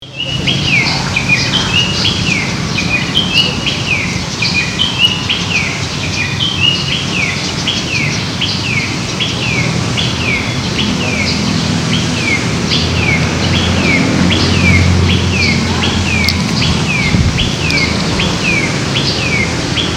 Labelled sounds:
Philippine Tailorbird (Orthotomus castaneiceps)
- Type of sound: song
- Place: Bacong, Negros Oriental, Central Visayas, Philippines
- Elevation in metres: 10
- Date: 2016-07-09 01:00